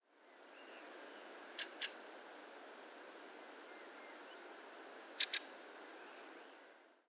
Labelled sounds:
Fieldfare (Turdus pilaris)
- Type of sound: nocturnal flight call
- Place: Tychy Hetmańska (near Tychy), Tychy, śląskie, Poland
- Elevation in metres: 260
- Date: 2020-03-08 04:58